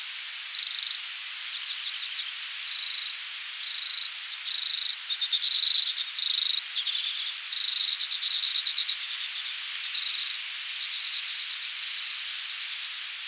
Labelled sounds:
Lesser Redpoll (Acanthis cabaret)
- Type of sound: song
- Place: Gemeinde Sölden, Imst, Tirol, Austria
- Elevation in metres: 2000
- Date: 2017-07-06 09:30